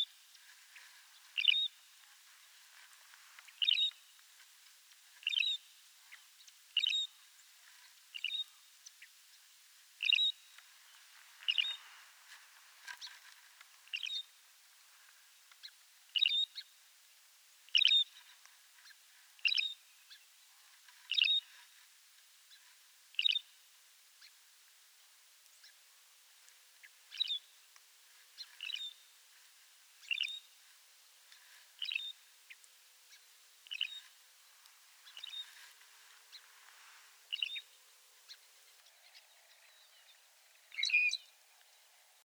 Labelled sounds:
Loggerhead Shrike (Lanius ludovicianus)
- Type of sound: song